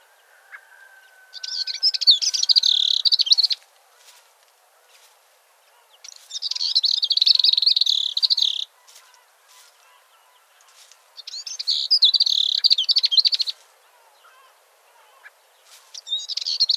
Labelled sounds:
Marmora's Warbler (Curruca sarda)
- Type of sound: song
- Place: Carloforte, Provincia di Carbonia-Iglesias, Sardegna, Italy
- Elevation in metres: 50
- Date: 2017-05-09 17:30
- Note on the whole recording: same ind. as XC368784, Mediterranean scrubland/garrigue vegetation on stony slope close to sea